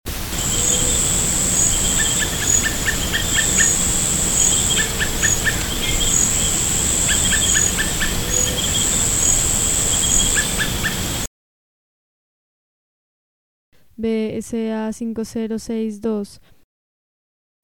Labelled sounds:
Northern White-fringed Antwren (Formicivora intermedia)
- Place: Isla de Tierra Bomba, Colombia
- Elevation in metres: 100
- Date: 1996-01-08